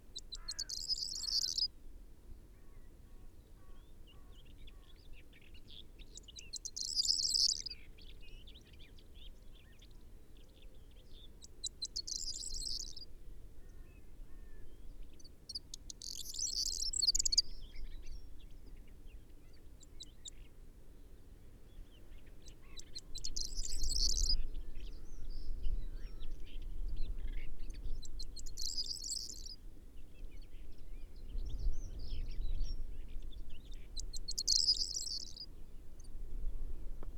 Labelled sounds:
Corn Bunting (Emberiza calandra)
- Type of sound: song